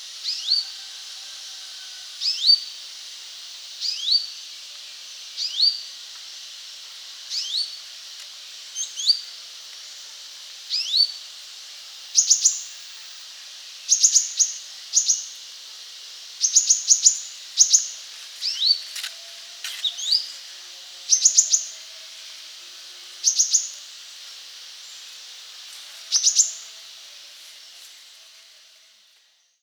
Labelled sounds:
Purple-throated Sunbird (Leptocoma sperata)